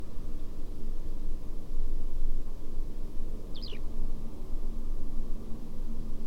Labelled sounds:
Eurasian Skylark (Alauda arvensis)
- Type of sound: nocturnal flight call, hatchling or nestling
- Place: Copper Lane, Meath, County Meath, Ireland
- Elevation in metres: 90
- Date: 2022-09-18 01:00